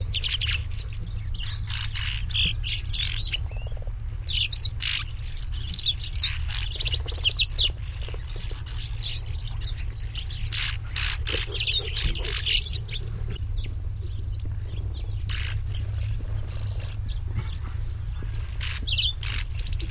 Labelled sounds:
Lark Sparrow (Chondestes grammacus)
- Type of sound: song
- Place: Los gonzales, San Miguel Allende mexico, Mexico
- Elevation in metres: 2000
- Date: 2015-11-07 09:30